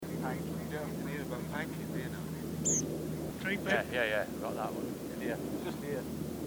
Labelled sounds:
Tree Pipit (Anthus trivialis)
- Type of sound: flight call, flight call of a migrant
- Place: Harden Quarries, Penistone, South Yorkshire, England, United Kingdom
- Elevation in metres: 400
- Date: 2016-09-03 09:30